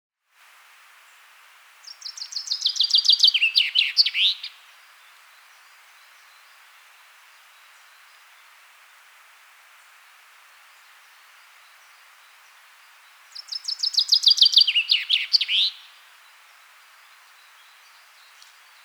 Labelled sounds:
Common Chaffinch (Fringilla coelebs)
- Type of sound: song
- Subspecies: coelebs
- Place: Berel, Altai, Kazakhstan
- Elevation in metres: 1200
- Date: 2013-07-04 18:00